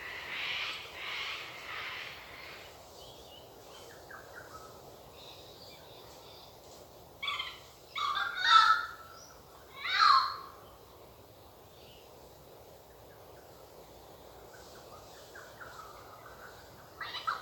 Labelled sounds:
Orange-footed Scrubfowl (Megapodius reinwardt)
- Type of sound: duet